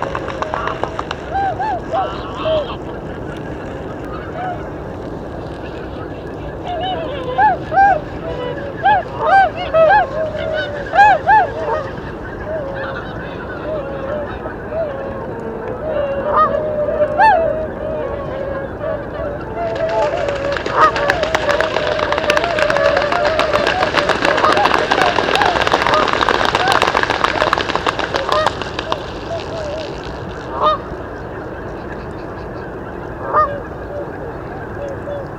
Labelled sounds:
Tundra Swan (Cygnus columbianus)
- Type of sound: call